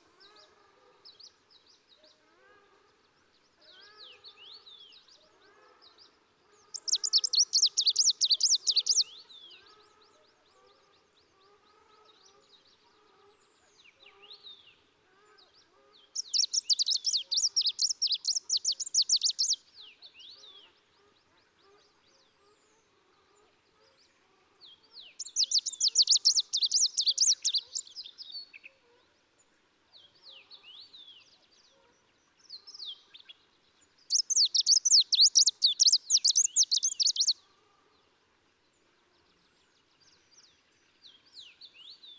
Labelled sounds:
Greenish Warbler (Phylloscopus trochiloides)
- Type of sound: song